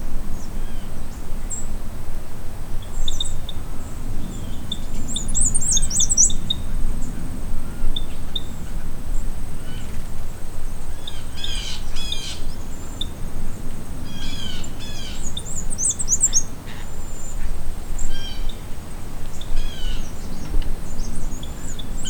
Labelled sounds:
Black-and-white Warbler (Mniotilta varia)
- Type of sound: song